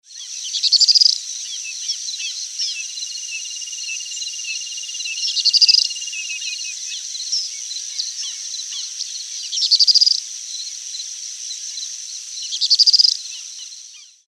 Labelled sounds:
Hudson's Canastero (Asthenes hudsoni)
- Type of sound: song
- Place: Tapalque, Buenos Aires, Argentina
- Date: 2004-04-01